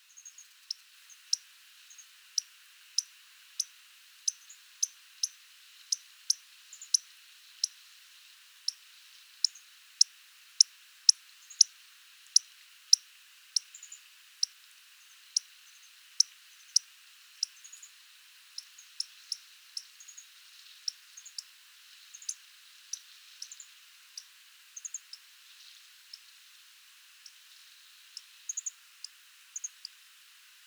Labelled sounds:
Cream-winged Cinclodes (Cinclodes albiventris)
- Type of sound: call
- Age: adult
- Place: Choquetanga Valley, Pongo, near La Paz, La Paz, Bolivia
- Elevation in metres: 4200
- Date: 2023-12-19 10:52
- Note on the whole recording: natural calls